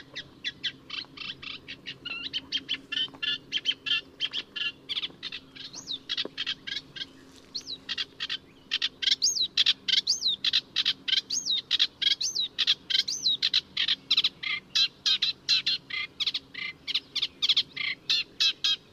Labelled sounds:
Eurasian Reed Warbler (Acrocephalus scirpaceus)
- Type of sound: song